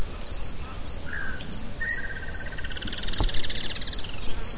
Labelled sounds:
Small-billed Tinamou (Crypturellus parvirostris)
- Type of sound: song
- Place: Barão de Angra - Três Rios - RJ, Brazil
- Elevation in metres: 550
- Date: 2011-01-07